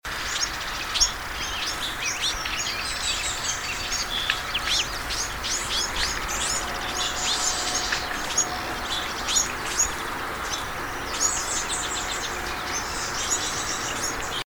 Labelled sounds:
Bewick's Wren (Thryomanes bewickii)
- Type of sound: call
- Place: Swan Lake, Victoria, Vancouver Island, BC, Canada
- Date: 2012-07-11 06:11